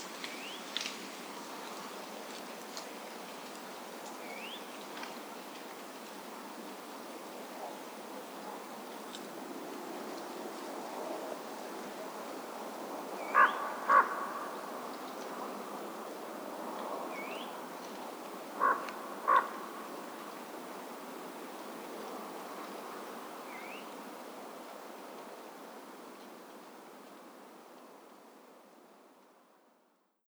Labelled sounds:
Northern Raven (Corvus corax)
- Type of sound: flight call